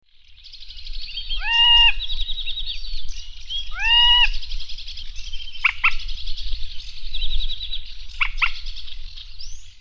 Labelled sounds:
Common Moorhen (Gallinula chloropus)
- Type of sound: call
- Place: Laasonpohja, Hollola, Finland
- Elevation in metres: 80
- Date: 1988-06-19